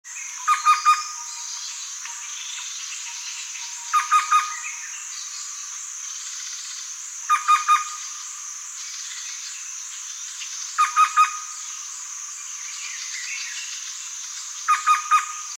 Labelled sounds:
Orange-breasted Trogon (Harpactes oreskios)
- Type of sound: call
- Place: Khao Yai National Park, Thailand
- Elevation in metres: 780
- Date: 2017-03-25 08:30